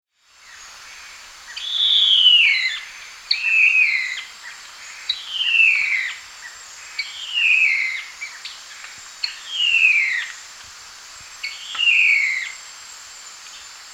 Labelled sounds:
Chestnut-winged Foliage-gleaner (Dendroma erythroptera)
- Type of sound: call
- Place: ACTS Explornapo, Loreto, Peru
- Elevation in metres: 120
- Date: 2010-07-23 9:00